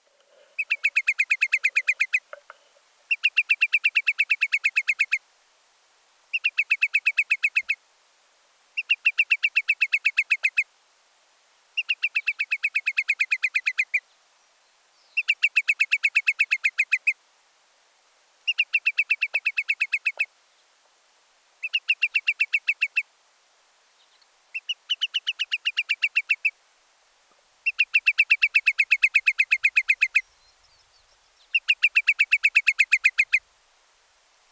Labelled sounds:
Hudsonian Whimbrel (Numenius hudsonicus)
- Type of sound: song